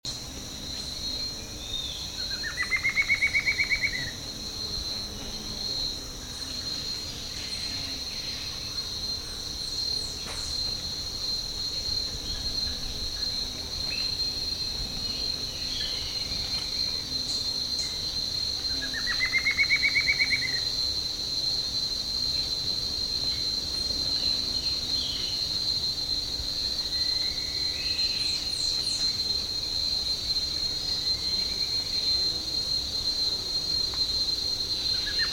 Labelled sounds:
Rusty-breasted Antpitta (Grallaricula ferrugineipectus)
- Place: Vereda Los Bohíos, Hacienda Tintiná, Cuenca río Tapias, Guadual y borde de cañada, Colombia
- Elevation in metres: 830
- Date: 2002-03-02